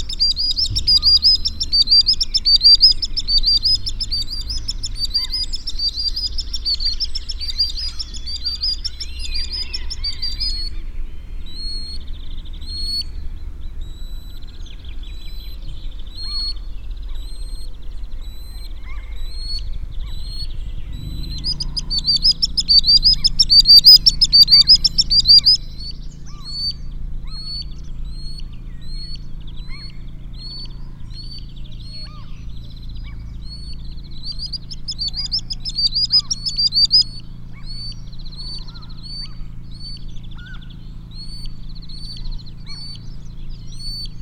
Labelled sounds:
Common Sandpiper (Actitis hypoleucos)